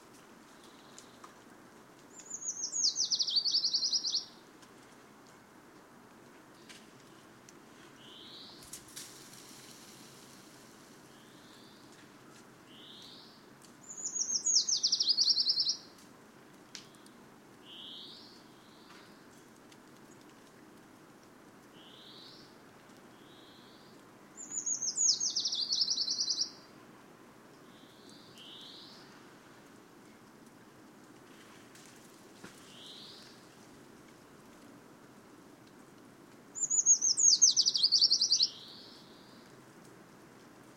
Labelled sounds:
Eurasian Treecreeper (Certhia familiaris)
- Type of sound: song